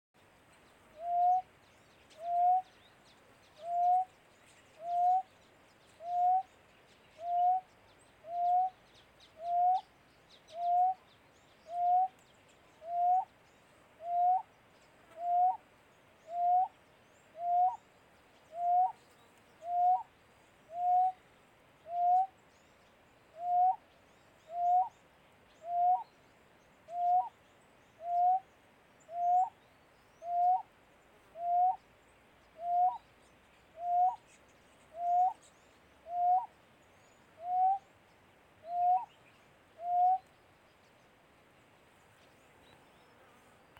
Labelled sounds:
Red-chested Flufftail (Sarothrura rufa)
- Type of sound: song
- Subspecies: rufa
- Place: kwakilusu, oloitoktok, Kenya
- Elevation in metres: 1400
- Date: 2020-05-25 09:58